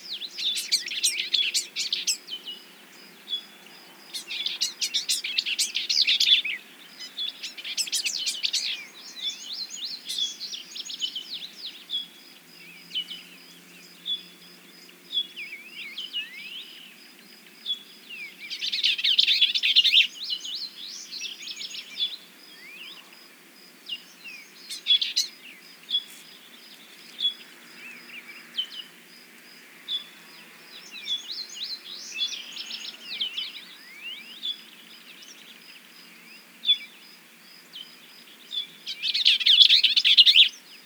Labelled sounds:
Bell's Vireo (Vireo bellii)
- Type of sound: song